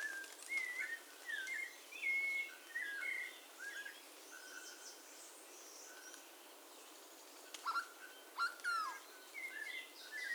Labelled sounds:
Hooded Berryeater (Carpornis cucullata)
- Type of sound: song